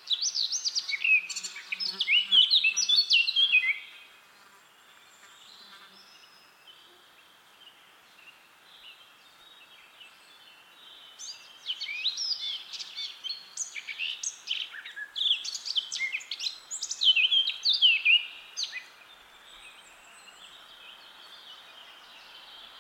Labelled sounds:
Eurasian Blackcap (Sylvia atricapilla)
- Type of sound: song